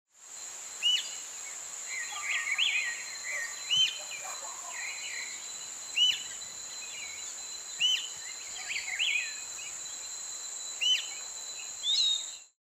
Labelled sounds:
Rufous-tailed Jacamar (Galbula ruficauda)
- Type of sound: call
- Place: El Totumo, Spa ambiental los Alpes, Ibagué, Tolima, Colombia
- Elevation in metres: 950
- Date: 2017-08-29 09:40